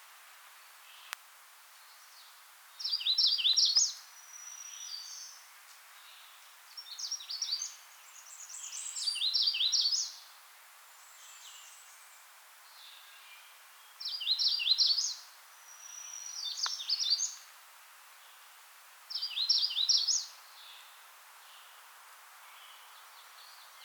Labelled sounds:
Magnolia Warbler (Setophaga magnolia)
- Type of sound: song